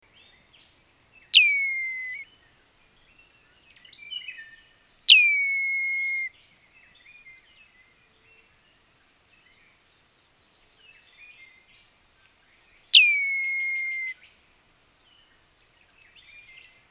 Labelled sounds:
Flammulated Flycatcher (Ramphotrigon flammulatum)
- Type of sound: call
- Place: Playa de Oro Road, Colima, Mexico
- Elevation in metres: 90
- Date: 2015-05-28 18:00
- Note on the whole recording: natural vocalization; calls from one of a pair, perched high in tall thorn forest